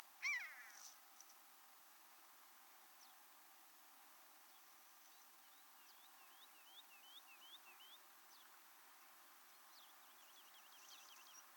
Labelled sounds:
Common Buzzard (Buteo buteo)
- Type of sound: call
- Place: Grande-Rivière Château, Jura, Bourgogne-Franche-Comté, France
- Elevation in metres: 1100
- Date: 2021-04-10 07:00